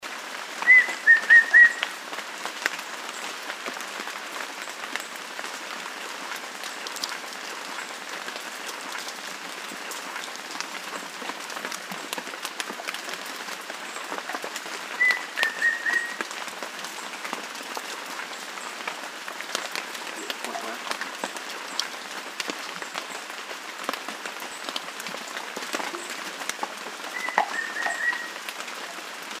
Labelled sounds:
Bay Antpitta (Grallaria capitalis)
- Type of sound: song
- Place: Paty Trail, Huanuco, Peru
- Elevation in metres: 2200
- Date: 2009-12-09 10:00
- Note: lots of rain noise